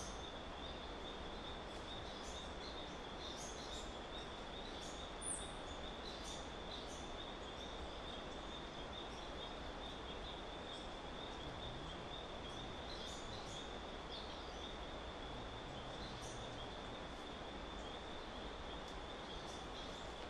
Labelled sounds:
Crested Ant Tanager (Habia cristata)
- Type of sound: alarm call